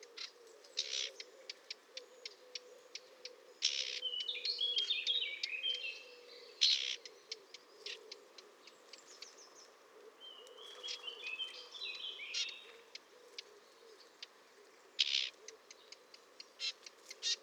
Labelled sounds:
Eurasian Reed Warbler (Acrocephalus scirpaceus)